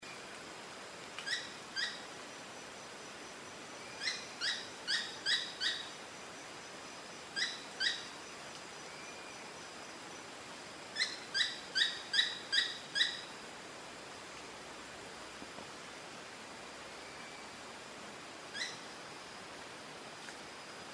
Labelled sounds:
Buff-throated Tody-Tyrant (Hemitriccus rufigularis)
- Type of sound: song
- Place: Bosque Protector Colonso, Tena, Napo, Ecuador
- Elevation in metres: 1300
- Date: 2011-12-12 08:00